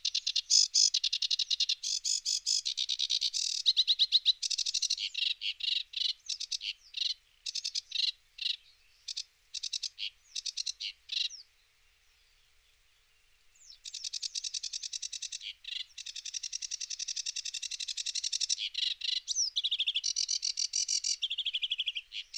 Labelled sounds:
Sedge Warbler (Acrocephalus schoenobaenus)
- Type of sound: song